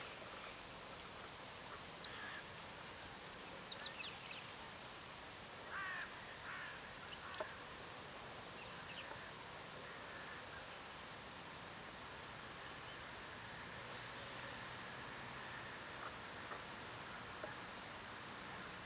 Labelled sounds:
Grey Wagtail (Motacilla cinerea)
- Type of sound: alarm call, call, subsong, high rising whistle
- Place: Gif-sur-Yvette, Essonne, Île-de-France, France
- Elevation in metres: 60
- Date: 2020-11-29 17:30